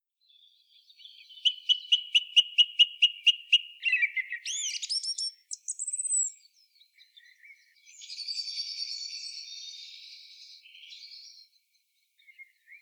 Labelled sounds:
Song Thrush (Turdus philomelos)
- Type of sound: song
- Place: Essen-Werden, Ruhrgebiet, Nordrhein-Westfalen, Germany
- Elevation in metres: 90
- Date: 2016-04-15 20:52